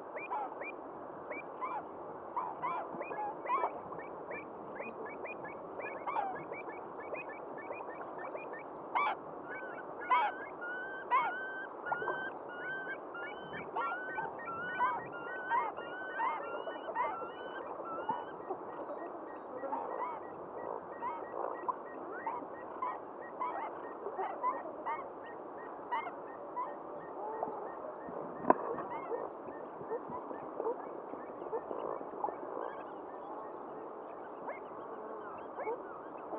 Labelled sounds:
Asian Dowitcher (Limnodromus semipalmatus)
- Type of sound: call